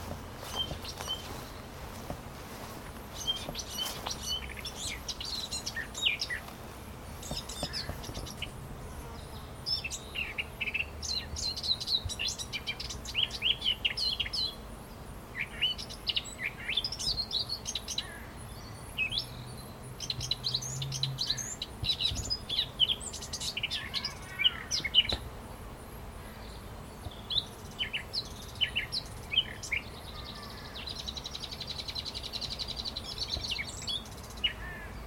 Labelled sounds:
Eurasian Blackcap (Sylvia atricapilla)
- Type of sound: song, subsong
- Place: Rhein-Kreis Neuss (near Neuss), Düsseldorf, Nordrhein-Westfalen, Germany
- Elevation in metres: 40
- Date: 2022-04-21 17:00
- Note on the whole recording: Part 3/3 Hi, at the end I think that's a Mönchsgrasmücke / Eurasian Blackcap, but with a large repertoire. What do you say? In that same part of the hedge a Gelbspötter / Icterine Warbler used to live later in the year, which has similar parts in his songs. I was thinking if it is that one, but finally i don't think so. Part one an two are here: XC717095 XC717096 KR Daniel